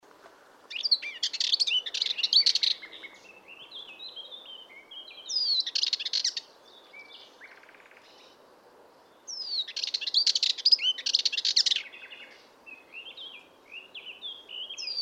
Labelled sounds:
Sardinian Warbler (Curruca melanocephala)
- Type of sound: call, song
- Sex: male
- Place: Serra Llarga, Collbató, El Baix Llobregat, Catalunya, Spain
- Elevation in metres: 440
- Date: 2019-06-02 11:30